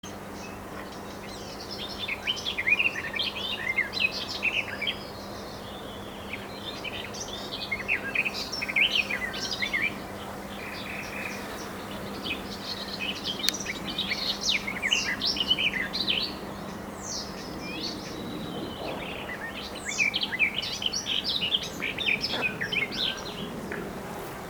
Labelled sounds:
Garden Warbler (Sylvia borin)
- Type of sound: call
- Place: Novocheboksarsk, gorod Novocheboksarsk, Chuvash Republic, Russian Federation
- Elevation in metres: 60
- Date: 2016-05-28 07:30